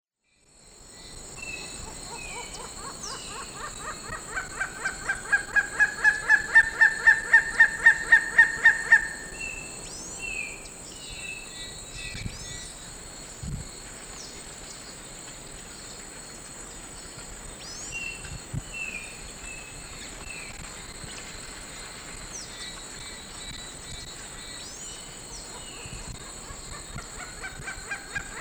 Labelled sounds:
Grey-headed Kite (Leptodon cayanensis)
- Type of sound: song
- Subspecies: cayanensis
- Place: Pichincha: Río Pitsara and ridge 1 km NE Hda Francisco Rodríguez (=Asociación Calvas), Ecuador
- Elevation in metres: 800
- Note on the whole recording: Moore et al. 2013: Bird Sounds of Ecuador DVD. Perched